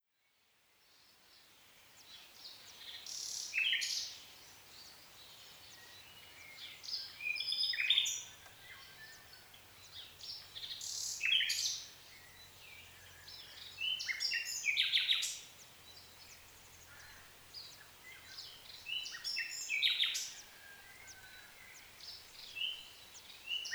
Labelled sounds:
Common Nightingale (Luscinia megarhynchos)
- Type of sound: song
- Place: Tavolaccio, TE, Italy
- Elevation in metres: 170
- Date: 2019-04-30 17:30